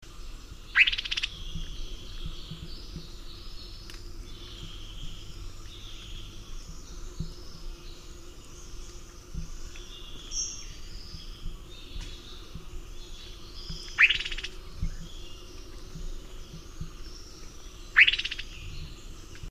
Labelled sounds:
Slender-billed Scimitar Babbler (Pomatorhinus superciliaris)
- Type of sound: call
- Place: Yingkiong, Arunachal Pradesh, India
- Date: 2006-03-22